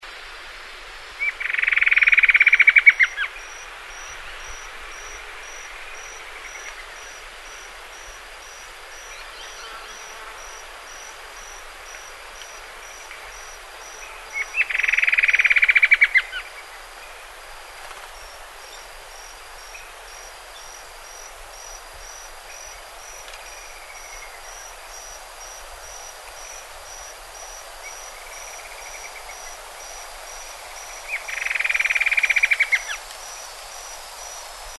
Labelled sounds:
Black-capped Antwren (Herpsilochmus atricapillus)
- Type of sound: song
- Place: Parque Nacional da Serra do Cipó, Minas Gerais State, Brazil
- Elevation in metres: 890
- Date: 1998-12-26 09:03